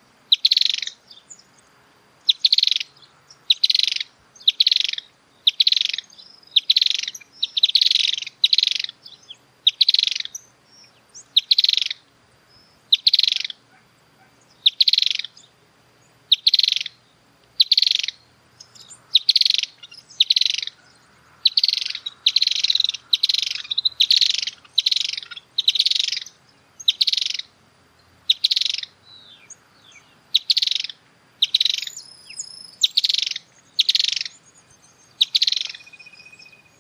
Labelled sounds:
Firewood-gatherer (Anumbius annumbi)
- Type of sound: song